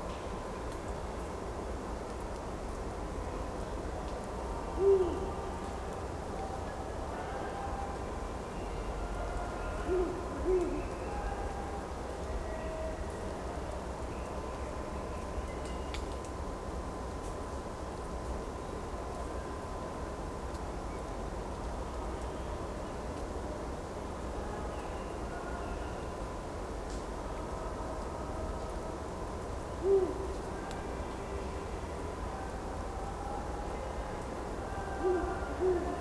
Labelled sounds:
Ural Owl (Strix uralensis)